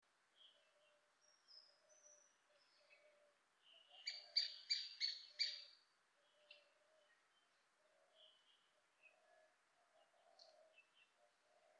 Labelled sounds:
Grey-capped Pygmy Woodpecker (Yungipicus canicapillus)
- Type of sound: song
- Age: adult
- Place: Century Park, Shanghai, Pudong, China
- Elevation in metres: 10
- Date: 2023-04-15 07:24